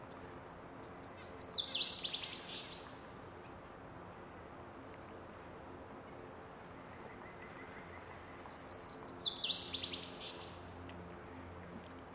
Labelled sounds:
Louisiana Waterthrush (Parkesia motacilla)
- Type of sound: song
- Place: Estabrook Woods, Concord, Massachusetts, United States
- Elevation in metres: 60
- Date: 2014-04-29 10:00